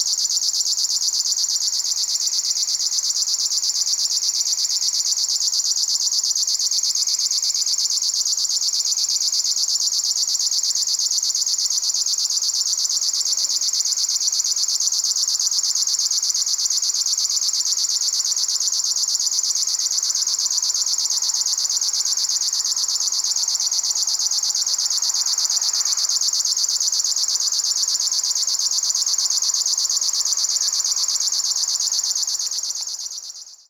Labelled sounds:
River Warbler (Locustella fluviatilis)
- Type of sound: song